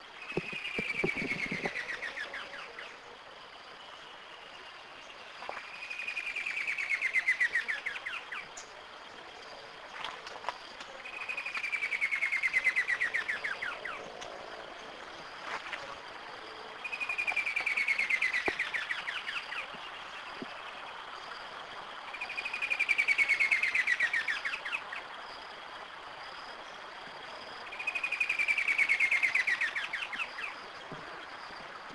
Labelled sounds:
Red-billed Scythebill (Campylorhamphus trochilirostris)
- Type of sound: song
- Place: Venezuela Azulita road to Cano Sancudo, Venezuela
- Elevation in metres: 800